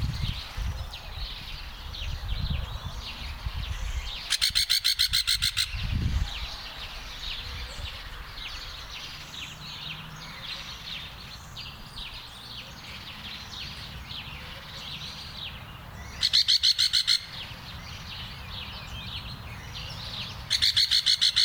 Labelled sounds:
Cardinal Woodpecker (Dendropicos fuscescens)
- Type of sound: call